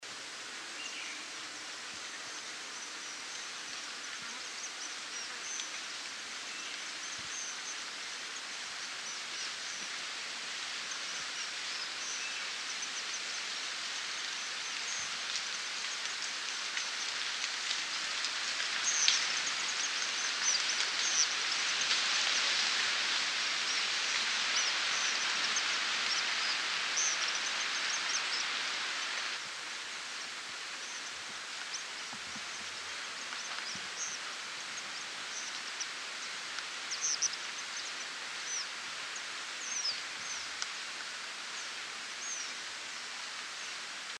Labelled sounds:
Lesser Swallow-tailed Swift (Panyptila cayennensis)
- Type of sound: call, song
- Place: Usina Frei Caneca, Jaqueira, Pernambuco, Brazil
- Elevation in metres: 540
- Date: 2003-09-30 9:05